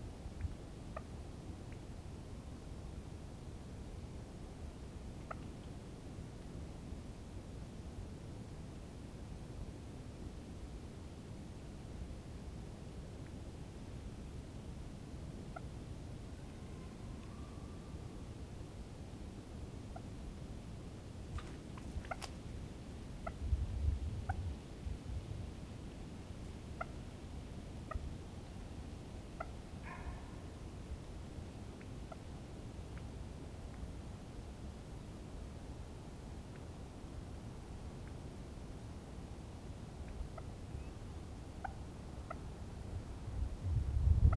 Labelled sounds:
Wild Turkey (Meleagris gallopavo)
- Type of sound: call